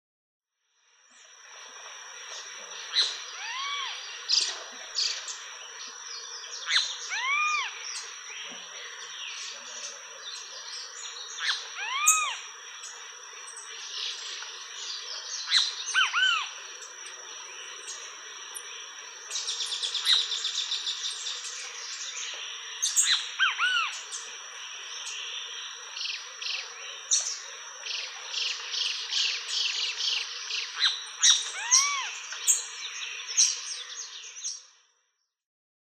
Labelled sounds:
Great Kiskadee (Pitangus sulphuratus)
- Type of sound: call, song
- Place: Reserva Natural la Lucia, Vereda la Montaña, el Totumo, Ibagué, Tolima, Colombia
- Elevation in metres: 1300
- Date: 2017-07-13 09:33